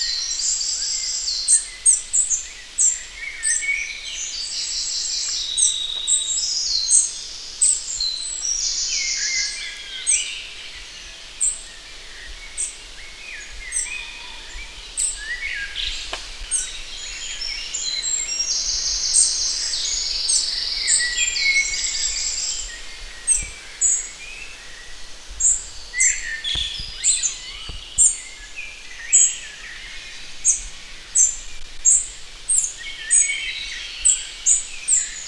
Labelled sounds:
Spotted Flycatcher (Muscicapa striata)
- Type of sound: song
- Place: Northaw, Herts, United Kingdom
- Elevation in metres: 120
- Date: 2023-06-06 05:26